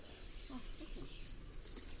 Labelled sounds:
Rufous Chatterer (Argya rubiginosa)
- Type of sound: song
- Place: West Lake Baringo. Bartum (near Upper Kaptelit), Kabartonjo, Baringo County, Kenya
- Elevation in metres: 1200
- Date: 2022-11-13 16:00